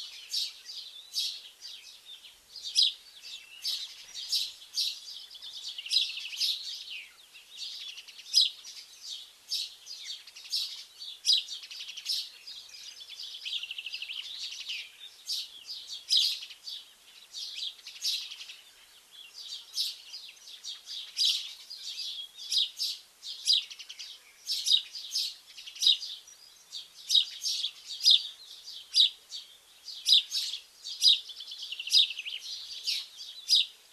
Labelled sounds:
House Sparrow (Passer domesticus)